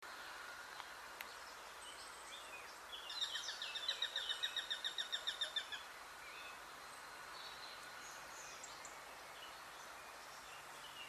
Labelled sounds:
Eurasian Sparrowhawk (Accipiter nisus)
- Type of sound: flight call, visiting the nest
- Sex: female, male
- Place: Sítio de Cabanas, São Vicente, Braga, Braga, Portugal
- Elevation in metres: 150
- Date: 2017-06-16 12:00